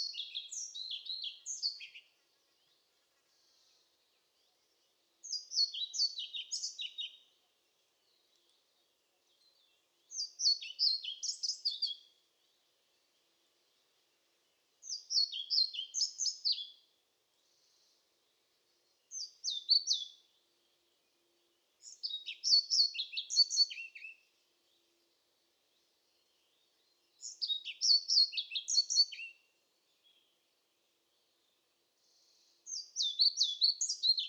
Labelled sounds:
European Pied Flycatcher (Ficedula hypoleuca)
- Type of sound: song